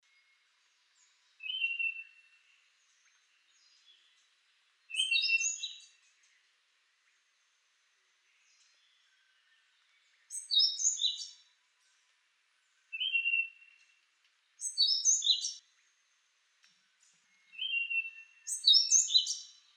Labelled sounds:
Orange-billed Nightingale-Thrush (Catharus aurantiirostris)
- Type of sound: song
- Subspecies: melpomene
- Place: Canada Honda, near El Triunfo, Chiapas, Mexico
- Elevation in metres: 1400
- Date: 2015-03-27 06:49